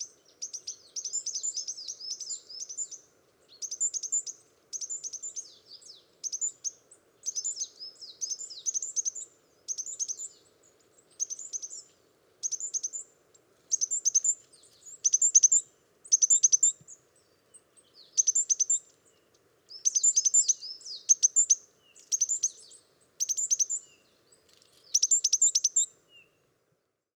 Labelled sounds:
Great Tit (Parus major)